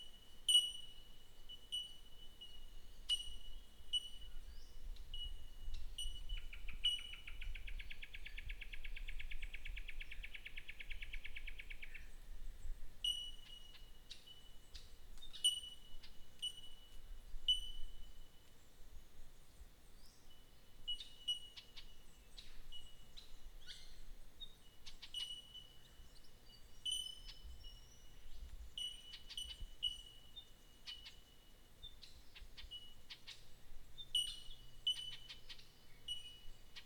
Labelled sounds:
Bell Miner (Manorina melanophrys)
- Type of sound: call